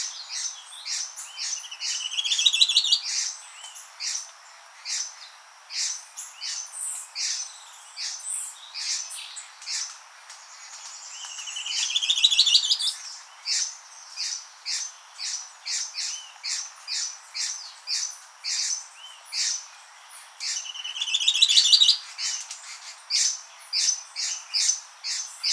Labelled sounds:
Wedge-billed Woodcreeper (Glyphorynchus spirurus)
- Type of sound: song
- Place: Amagusa Reserve Pichincha, Ecuador
- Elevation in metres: 1300
- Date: 2017-09-24 09:15